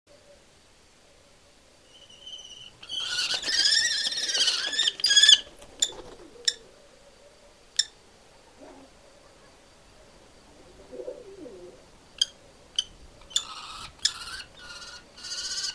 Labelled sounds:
Common Kestrel (Falco tinnunculus)
- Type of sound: call
- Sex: female, male
- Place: la lantejuela, sevilla, andalucía, Spain
- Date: 2016-05-20
- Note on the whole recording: Entrega de presas del macho a la hembra mientras ésta incuba. Grabación realizada en un cortijo avandonado rodeado de un mosaico de valdíos, campos de cereal y olivares